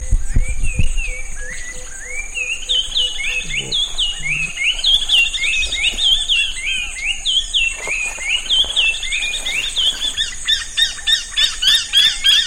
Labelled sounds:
Oriole Warbler (Hypergerus atriceps)
- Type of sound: song
- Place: West Gonja, Northern Region, Ghana
- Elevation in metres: 140
- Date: 2016-11-18 09:00